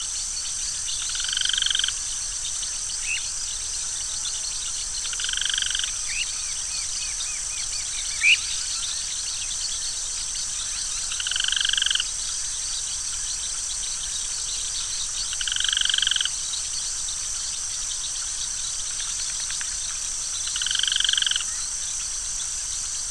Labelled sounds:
Yellow-chinned Spinetail (Certhiaxis cinnamomeus)